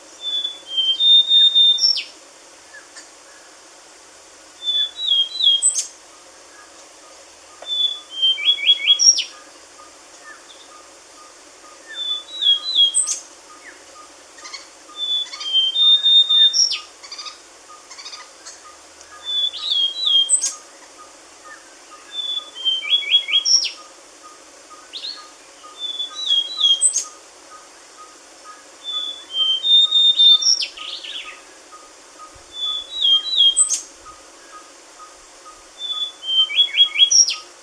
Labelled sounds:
Brown Scrub Robin (Cercotrichas signata)
- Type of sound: song
- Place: Bathurst, Eastern Cape, South Africa
- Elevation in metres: 240
- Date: 2014-09-11 11:00